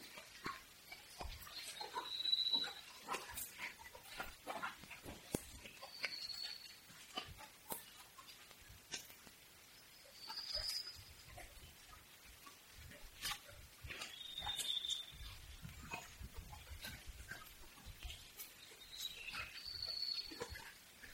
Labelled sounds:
Mountain Tailorbird (Phyllergates cucullatus)
- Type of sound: call, song
- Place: Mount Kerinci, West Sumatra, Sumatra, Indonesia
- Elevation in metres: 2100
- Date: 2015-02-25 15:30